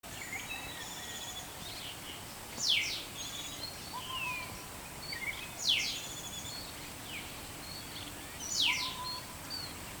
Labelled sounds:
White-browed Laughingthrush (Pterorhinus sannio)
- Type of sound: call
- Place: Tatkon, Yamethin, Naypyidaw Union Territory, Myanmar
- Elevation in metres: 440
- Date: 2015-10-27 08:30